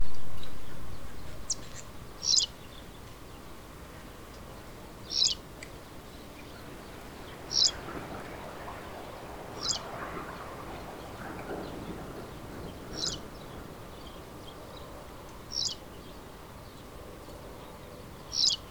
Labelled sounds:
Delicate Prinia (Prinia lepida)
- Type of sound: song
- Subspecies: lepida
- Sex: male
- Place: Dammam, Dammam, Eastern Province, Saudi Arabia
- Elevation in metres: 0
- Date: 2022-04-07 08:00
- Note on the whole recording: 4th and 5th of five singing males recorded at this site